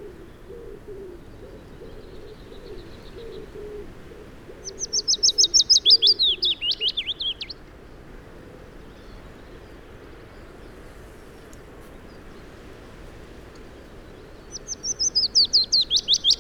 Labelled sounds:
Willow Warbler (Phylloscopus trochilus)
- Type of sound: song